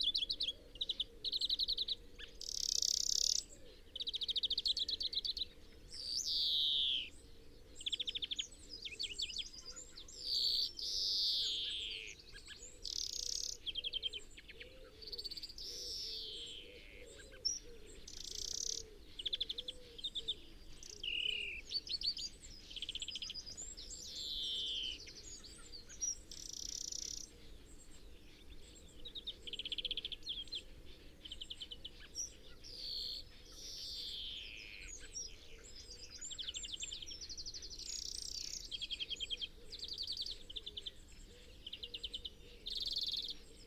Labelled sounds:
European Greenfinch (Chloris chloris)